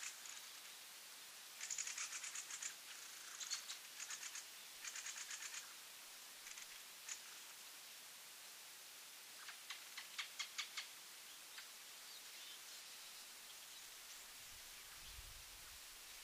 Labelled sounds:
Mistle Thrush (Turdus viscivorus)